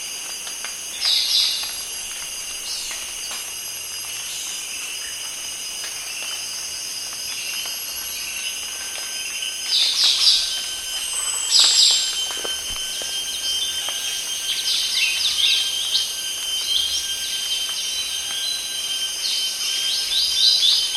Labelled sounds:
Blue-rumped Parrot (Psittinus cyanurus)
- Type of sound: call
- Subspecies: cyanurus
- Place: Taman Negara, Sungai Relau, Merapoh, Pahang, Malaysia
- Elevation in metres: 180
- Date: 2013-09-07 08:00
- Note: Several seen foraging through the canopy